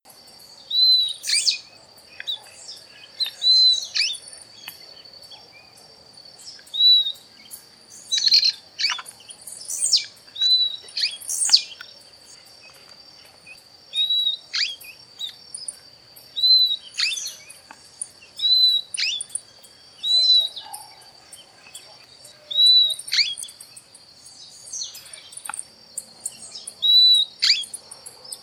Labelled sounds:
Southern Beardless Tyrannulet (Camptostoma obsoletum)
- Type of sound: call, song
- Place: Taquaral de Goiás, Taquaral de Goiás, Goiás, Brazil
- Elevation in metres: 750
- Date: 2022-03-03 8:36